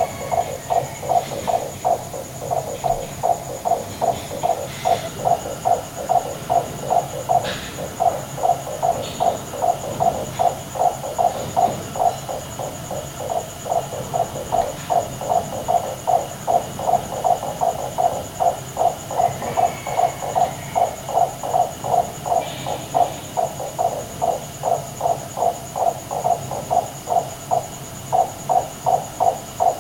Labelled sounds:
Large-tailed Nightjar (Caprimulgus macrurus)